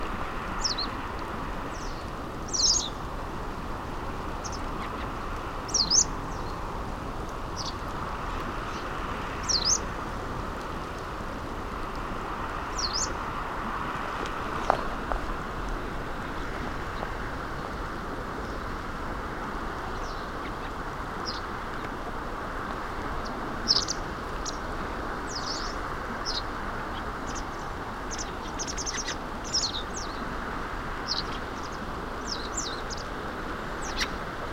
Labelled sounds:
White Wagtail (Motacilla alba)
- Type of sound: call
- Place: Båtsfjord kommune, Finnmark, Norway
- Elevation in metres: 0
- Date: 2019-08-24 13:30